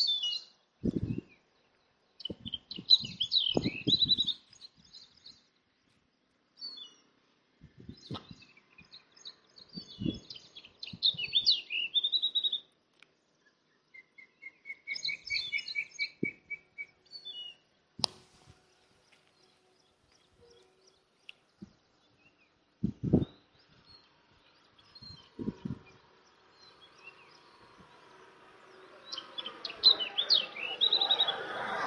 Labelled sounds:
Yellow-eyed Babbler (Chrysomma sinense)